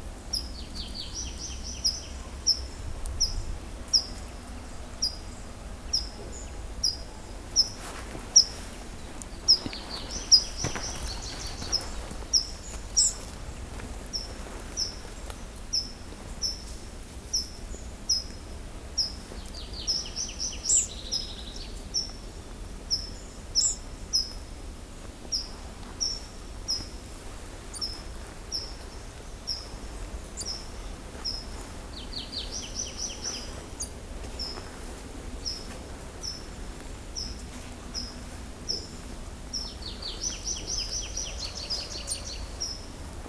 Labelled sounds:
Tree Pipit (Anthus trivialis)
- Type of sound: alarm call